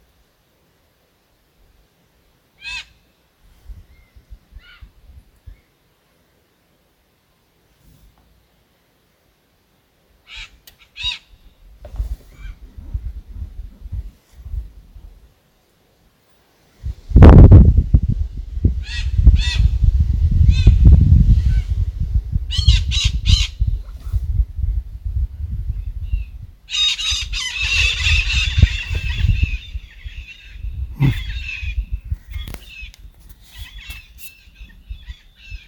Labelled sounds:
Golden-plumed Parakeet (Leptosittaca branickii)
- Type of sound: call
- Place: San Andrés, Chinchipe, Zamora Chinchipe, Ecuador
- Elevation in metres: 3100
- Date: 2021-11-19 14:00